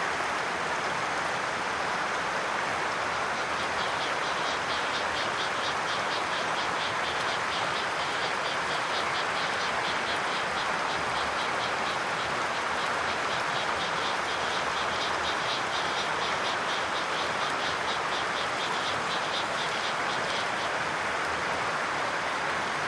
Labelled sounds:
Grass Wren (Cistothorus platensis)
- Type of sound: song